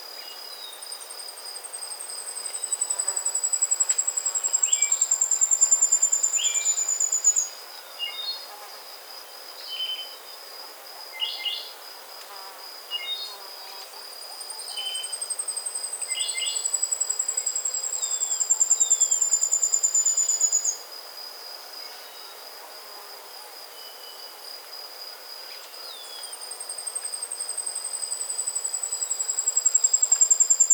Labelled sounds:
Indigo Flowerpiercer (Diglossa indigotica)
- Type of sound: song
- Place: RNA Arrierito Anqioqueño, Anorí, Antioquia, Colombia
- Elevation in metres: 1600
- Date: 2020-03-10 11:00